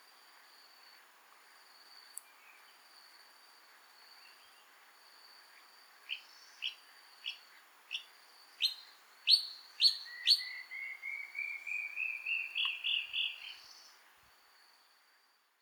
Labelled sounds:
Square-tailed Drongo-Cuckoo (Surniculus lugubris)